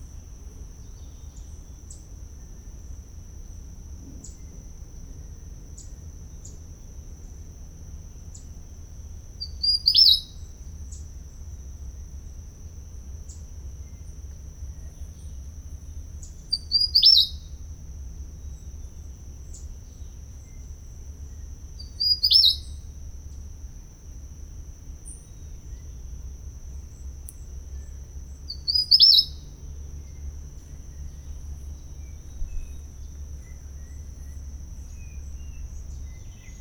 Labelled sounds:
Isthmian Wren (Cantorchilus elutus)
- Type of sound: song